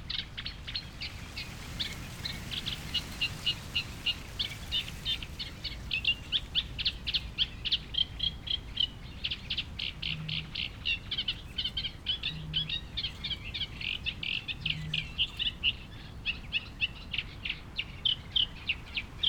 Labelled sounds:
Eurasian Reed Warbler (Acrocephalus scirpaceus)
- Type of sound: song